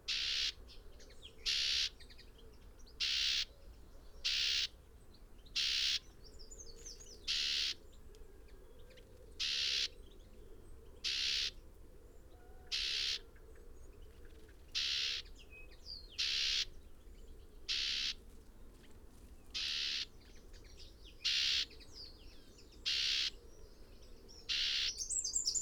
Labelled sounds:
Common Whitethroat (Curruca communis)
- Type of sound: call